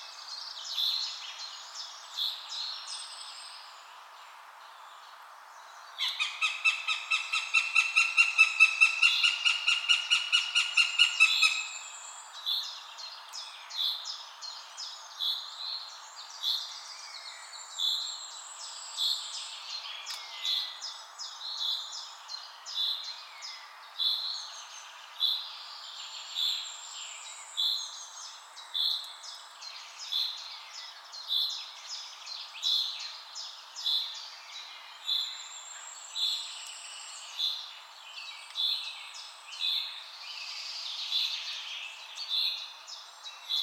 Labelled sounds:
Northern Goshawk (Accipiter gentilis)
- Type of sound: call